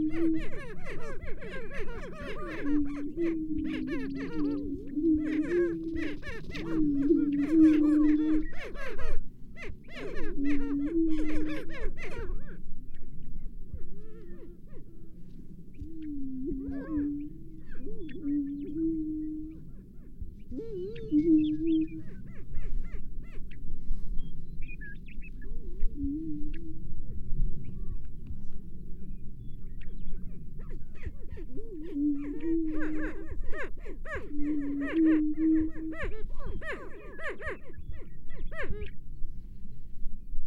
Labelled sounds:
Greater Prairie Chicken (Tympanuchus cupido)
- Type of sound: display